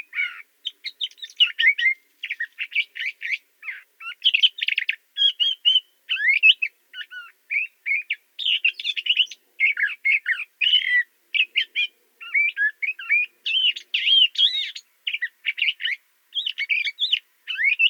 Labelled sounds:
LeConte's Thrasher (Toxostoma lecontei)
- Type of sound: song